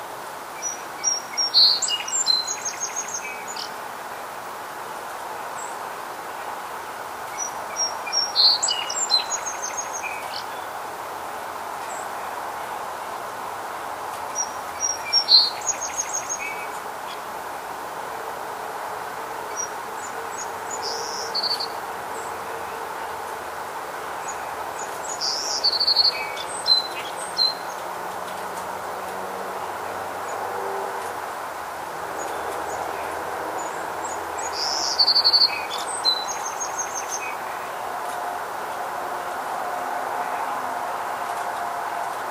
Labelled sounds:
Song Sparrow (Melospiza melodia)
- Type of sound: song
- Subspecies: melodia
- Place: Yard, Croton, New York, United States
- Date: 2012-05-10 10:00